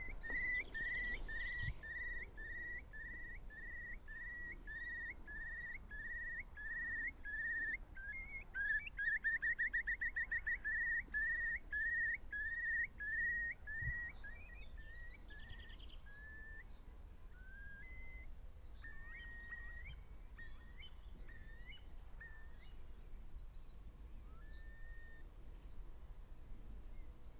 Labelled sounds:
Eurasian Curlew (Numenius arquata)
- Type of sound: call, flight call, song
- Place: Ryedale District (near West Heslerton), North Yorkshire, England, United Kingdom
- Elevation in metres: 160
- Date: 2016-04-12 07:23